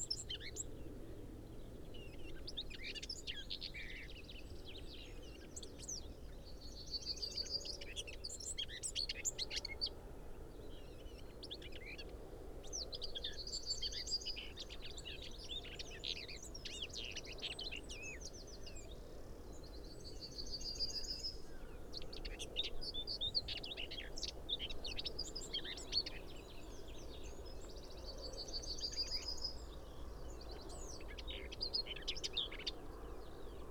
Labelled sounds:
Common Whitethroat (Curruca communis)